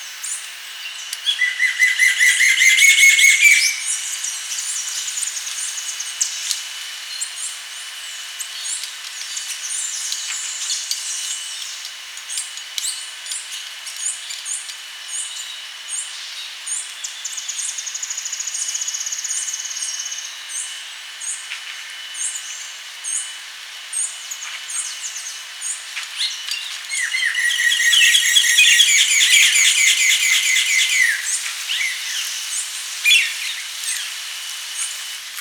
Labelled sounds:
Scarlet-rumped Cacique (Cacicus microrhynchus)
- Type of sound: duet, song
- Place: Radisson Summit Hotel, Panamá, Panama
- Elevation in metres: 110
- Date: 2018-03-26 08:30